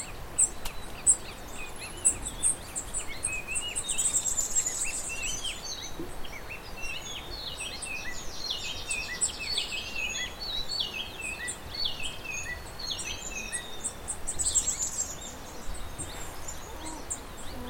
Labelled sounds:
Grey-breasted Wood Wren (Henicorhina leucophrys)
- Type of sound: song
- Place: Reserva Guaquira, Vereda Pueblo Nuevo, Ubaque, Cundinamarca, Colombia
- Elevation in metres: 2800
- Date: 2017-03-19 08:00
- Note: A single individual heard within a tract of high andean forest near a creek. Recording distance was probably 10 meters